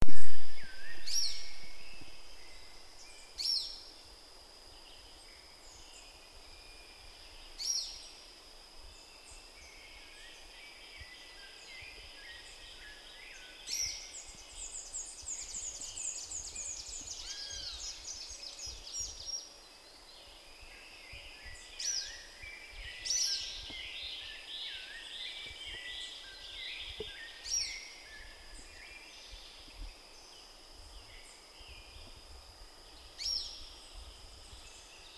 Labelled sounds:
Social Flycatcher (Myiozetetes similis)
- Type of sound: call
- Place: Sucupira - Santa Cruz Cabrália, Bahia, Brazil
- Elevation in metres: 80
- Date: 2013-10-16 07:00
- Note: FCF01066 - Fonoteca Casa da Floresta